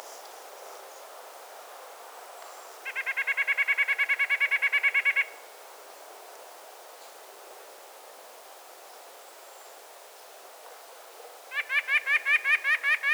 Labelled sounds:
White-breasted Nuthatch (Sitta carolinensis)
- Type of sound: song
- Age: adult
- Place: Iekel Rd, Hastings County, Ontario, Canada
- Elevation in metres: 360
- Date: 2023-12-26 09:15